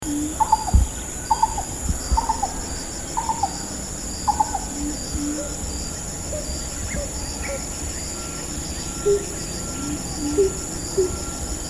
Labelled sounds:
Lesser Coucal (Centropus bengalensis)
- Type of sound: call, song
- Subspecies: javanensis
- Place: Kinabatangan District (near Kinabatangan), Bahagian Sandakan, Sabah, Malaysia
- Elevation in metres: 10
- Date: 2022-05-27 07:00